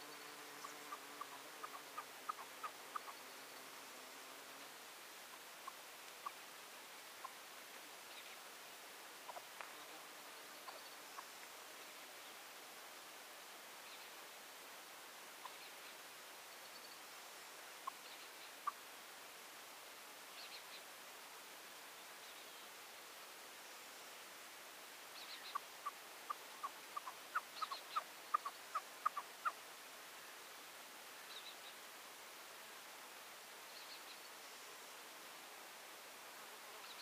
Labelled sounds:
Red-legged Partridge (Alectoris rufa)
- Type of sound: call